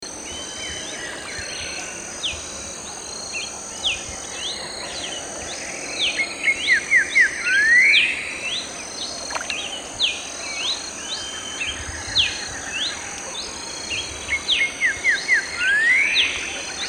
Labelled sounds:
Red-capped Cardinal (Paroaria gularis)
- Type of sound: song
- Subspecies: cervicalis
- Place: Vila Bela da Santíssima Trindade, State of Mato Grosso, Brazil
- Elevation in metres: 200
- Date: 2020-11-05 08:00